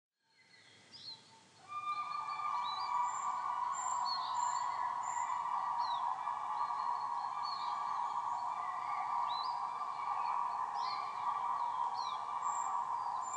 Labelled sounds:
Common Crane (Grus grus)
- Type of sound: song
- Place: Sweden Södra Flänningen, N of Östervåla, Uppland, Sweden
- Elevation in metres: 70
- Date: 2013-04-14 06:00